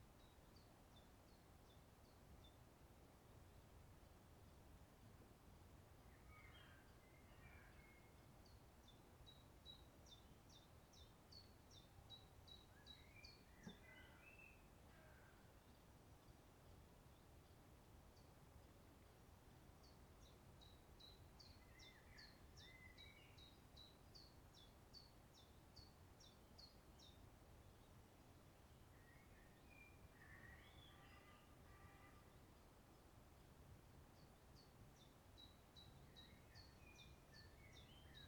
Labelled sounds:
Common Chiffchaff (Phylloscopus collybita)